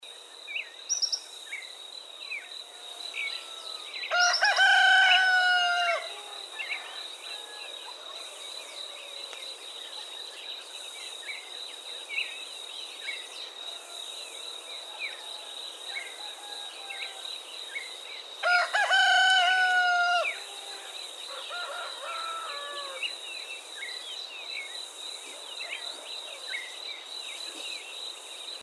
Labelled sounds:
Maranon Thrush (Turdus maranonicus)
- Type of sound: song
- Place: Tullanya, Amazonas dept., Peru
- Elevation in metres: 1400
- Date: 2008-06-30 06:00
- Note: Natural song from an unseen bird downslope in disturbed semi-arid second growth. Dark, sun had not yet risen